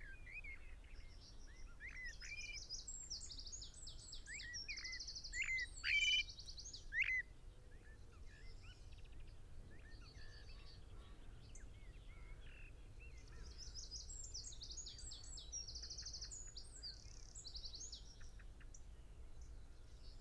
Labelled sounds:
Common Blackbird (Turdus merula)